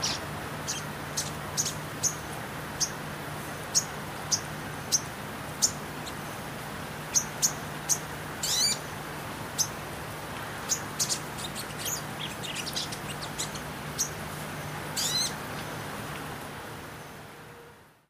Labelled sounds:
Olive-backed Sunbird (Cinnyris jugularis)
- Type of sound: song